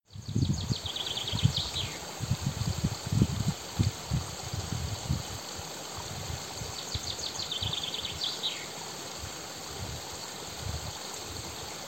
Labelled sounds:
Common Chaffinch (Fringilla coelebs)
- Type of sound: song
- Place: Cuenca Alta del Manzanares (near Soto del Real), Madrid, Comunidad de Madrid, Spain
- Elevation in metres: 1100
- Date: 2020-06-10 11:09